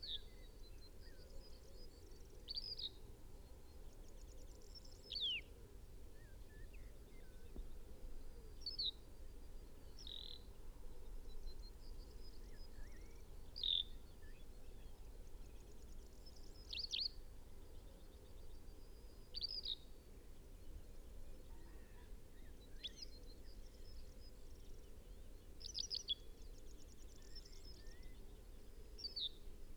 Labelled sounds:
Eurasian Skylark (Alauda arvensis)